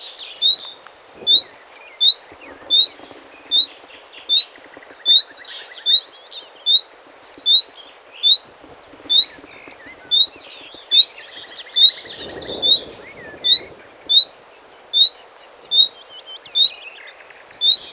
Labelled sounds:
Common Nightingale (Luscinia megarhynchos)
- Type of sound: call
- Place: Berkheide, Katwijk aan Zee, Zuid-Holland, Netherlands
- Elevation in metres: 0
- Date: 2004-05-30